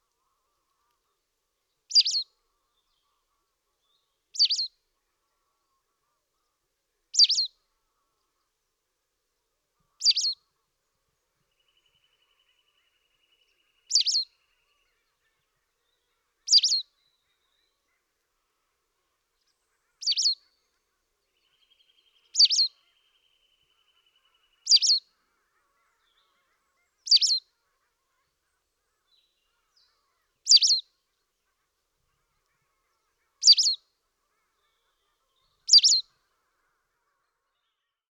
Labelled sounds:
White Wagtail (Motacilla alba)
- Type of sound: song